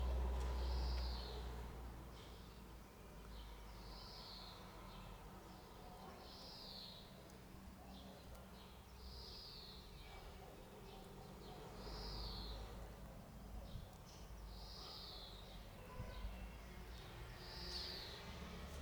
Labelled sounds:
European Greenfinch (Chloris chloris)
- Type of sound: song
- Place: Villa Reatina, Rieti, Provincia di Rieti, Lazio, Italy
- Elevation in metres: 420
- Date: 2020-04-27 10:00